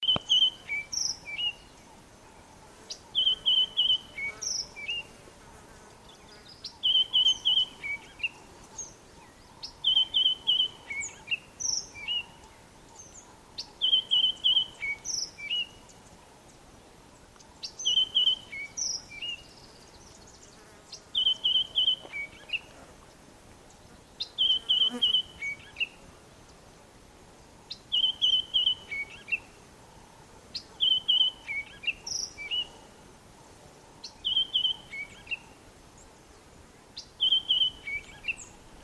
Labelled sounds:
White-browed Scrub Robin (Cercotrichas leucophrys)
- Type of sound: song
- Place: Brindavan River Camp, Zambezi River, Zambia
- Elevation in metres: 360
- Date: 2012-07-11 08:00